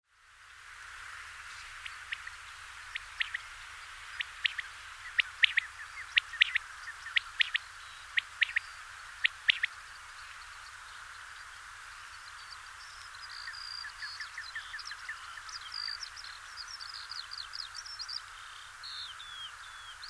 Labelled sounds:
Common Quail (Coturnix coturnix)
- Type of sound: song
- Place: Rainham Marshes RSPB Nature Reserve (landfill) Essex, England, United Kingdom
- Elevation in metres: 10
- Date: 2017-05-06 20:55